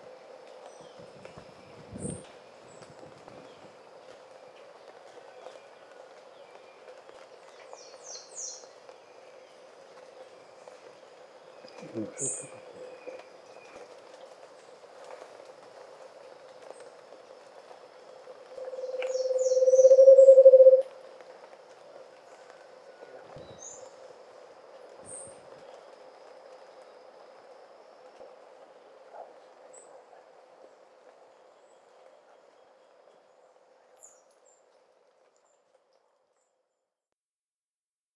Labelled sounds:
Scaled Antpitta (Grallaria guatimalensis)
- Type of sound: song